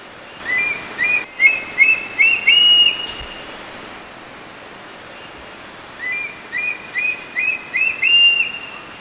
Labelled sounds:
Changeable Hawk-Eagle (Nisaetus cirrhatus)
- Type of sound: call
- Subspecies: limnaeetus
- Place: Bukit Larut, Taiping, Perak, Malaysia
- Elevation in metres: 60
- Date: 2013-09-03 09:30